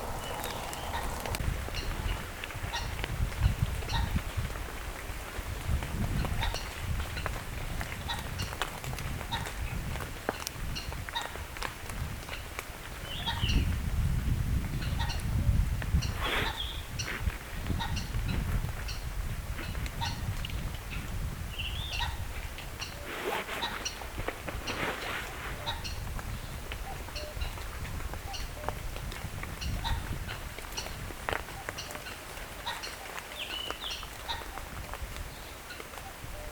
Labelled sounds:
Common Pheasant (Phasianus colchicus)
- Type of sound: call